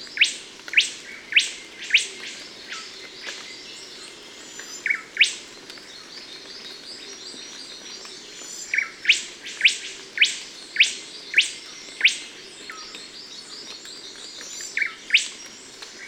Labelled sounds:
Regent Whistler (Pachycephala schlegelii)
- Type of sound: song